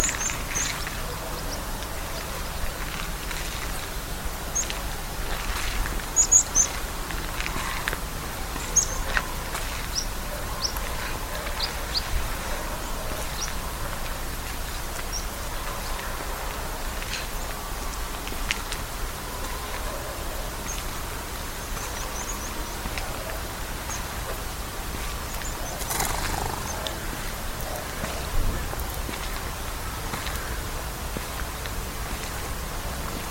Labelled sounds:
Meadow Pipit (Anthus pratensis)
- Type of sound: call
- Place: Briteiros (Santo Estêvão), Guimarães, Braga, Portugal
- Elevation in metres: 130
- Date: 2022-11-06 14:48